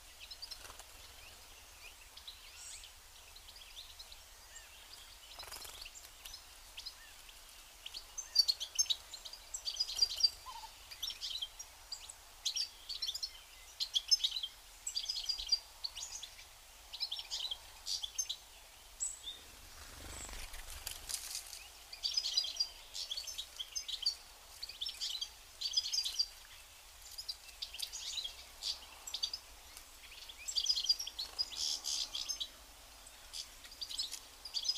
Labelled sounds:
European Goldfinch (Carduelis carduelis)